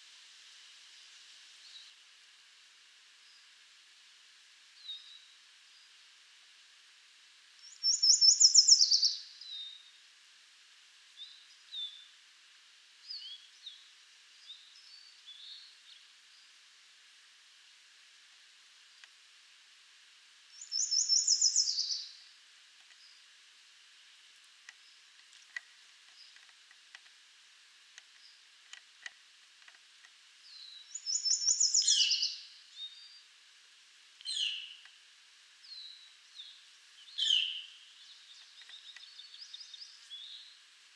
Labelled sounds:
American Yellow Warbler (Setophaga aestiva)
- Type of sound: song